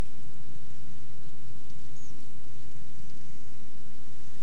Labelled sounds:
Tree Pipit (Anthus trivialis)
- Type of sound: flight call
- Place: Carne, Wexford, County Wexford, Ireland
- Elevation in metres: 0
- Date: 2022-08-26 07:00